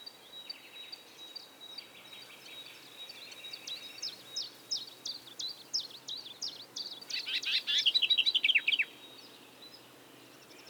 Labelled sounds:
Hume's Whitethroat (Curruca althaea)
- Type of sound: song